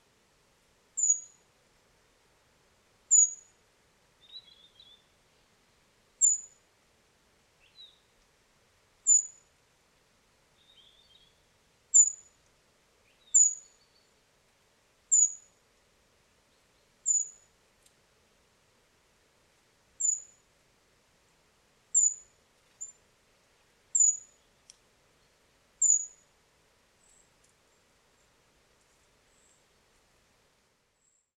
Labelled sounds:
Eurasian Treecreeper (Certhia familiaris)
- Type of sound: call